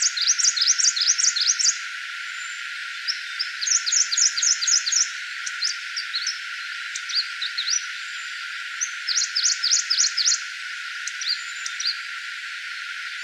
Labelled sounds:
Claudia's Leaf Warbler (Phylloscopus claudiae)
- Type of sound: song